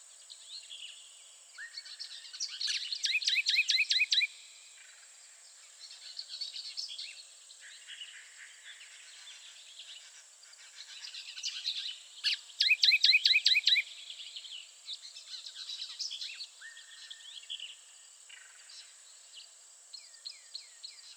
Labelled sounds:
Canyon Towhee (Melozone fusca)
- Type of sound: song